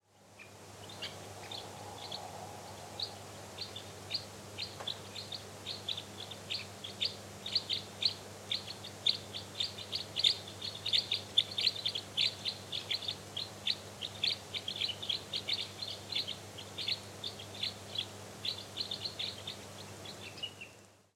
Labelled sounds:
Red Crossbill (Loxia curvirostra)
- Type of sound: flight call
- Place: Överrödå, Umeå, Västerbottens län, Sweden
- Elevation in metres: 280
- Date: 2024-02-19 10:30
- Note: SNR 32dB (ISO/ITU). Call type N4/C